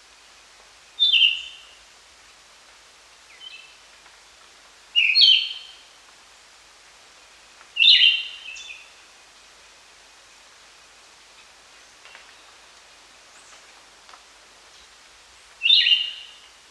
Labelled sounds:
Andean Solitaire (Myadestes ralloides)
- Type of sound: song